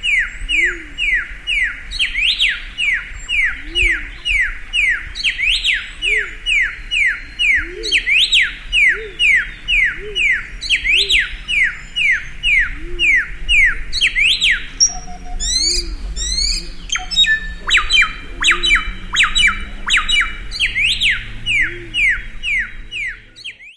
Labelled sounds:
Bare-throated Whistler (Pachycephala nudigula)
- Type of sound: song